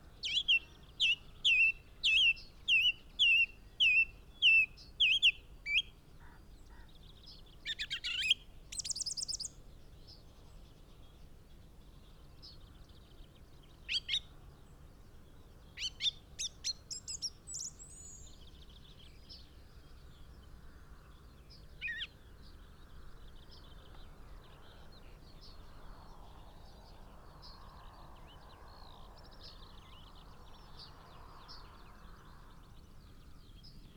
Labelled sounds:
Song Thrush (Turdus philomelos)
- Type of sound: song